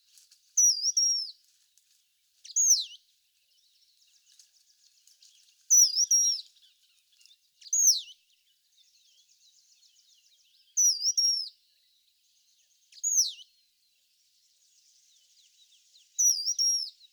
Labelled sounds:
Greenish Elaenia (Myiopagis viridicata)
- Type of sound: dawn song